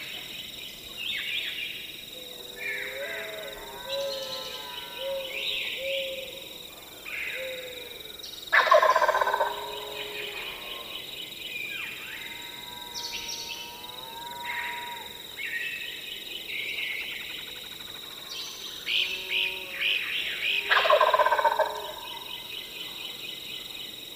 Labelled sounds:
Wild Turkey (Meleagris gallopavo)
- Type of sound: song